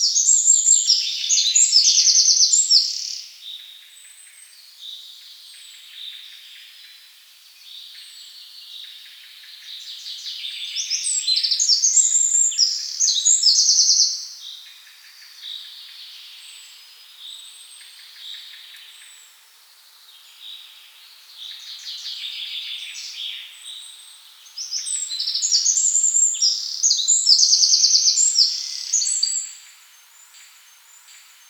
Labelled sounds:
Eurasian Wren (Troglodytes troglodytes)
- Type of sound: song